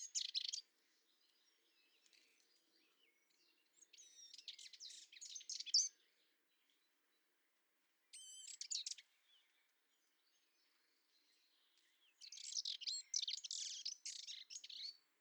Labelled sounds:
Moltoni's Warbler (Curruca subalpina)